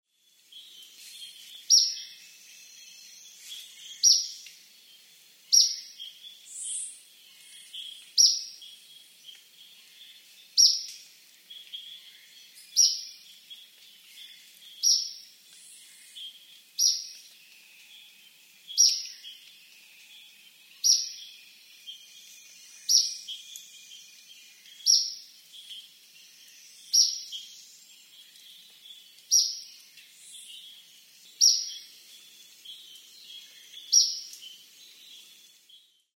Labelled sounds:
Ornate Flycatcher (Myiotriccus ornatus)
- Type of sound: song
- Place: Reserva Las Tangaras, Mindo, Pichincha, Ecuador
- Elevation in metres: 1400
- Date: 2013-12-17 06:26